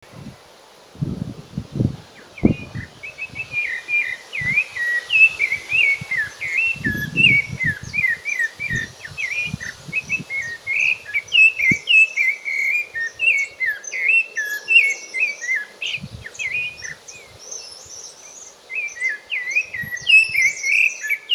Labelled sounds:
Rufous-bellied Thrush (Turdus rufiventris)
- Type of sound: song
- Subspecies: rufiventris
- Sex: male
- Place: Pelotas, Pelotas, Rio Grande do Sul, Brazil
- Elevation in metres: 0
- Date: 2015-11-01 05:50